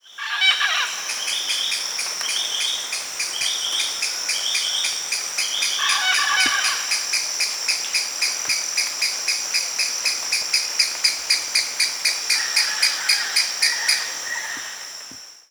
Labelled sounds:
Helmeted Pygmy Tyrant (Lophotriccus galeatus)
- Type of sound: alarm call
- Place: Kourou, piste de la Montagne Plomb, French Guiana
- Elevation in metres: 10
- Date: 2020-01-13 15:00